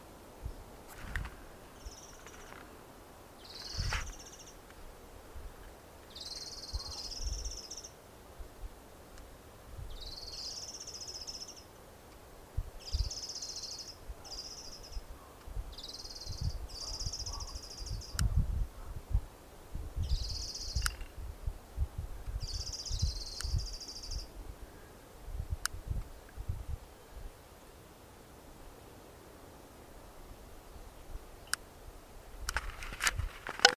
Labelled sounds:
Abyssinian White-eye (Zosterops abyssinicus)
- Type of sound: alarm call
- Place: Abha, Aseer Province, Saudi Arabia
- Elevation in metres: 2700
- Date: 2020-01-11 07:30
- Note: Responding to pishing